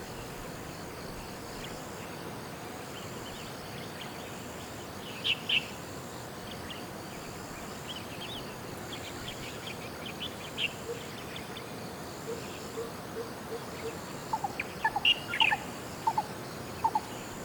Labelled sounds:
Lesser Coucal (Centropus bengalensis)
- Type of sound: song